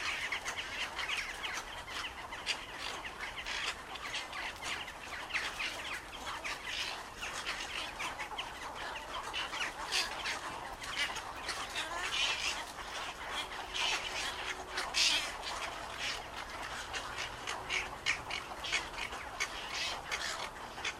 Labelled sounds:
Western Cattle Egret (Bubulcus ibis)
- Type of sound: call